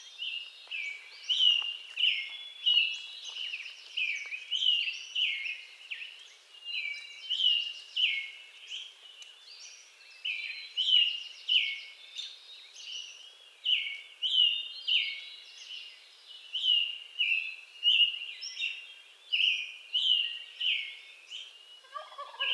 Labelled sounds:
American Robin (Turdus migratorius)
- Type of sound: dawn song